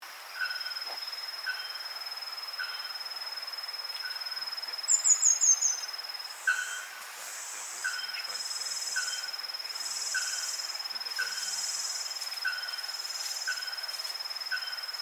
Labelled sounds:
Pin-tailed Manakin (Ilicura militaris)
- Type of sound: song
- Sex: male
- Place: Green Trail, Reserva Ecológica de Guapiaçu, RJ, Brazil
- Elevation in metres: 170
- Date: 2017-08-31 13:00
- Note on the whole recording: About 20ft up in understory of mature Atlantic rain forest